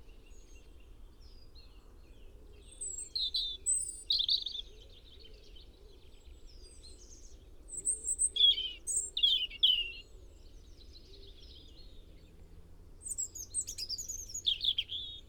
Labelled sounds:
European Robin (Erithacus rubecula)
- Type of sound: song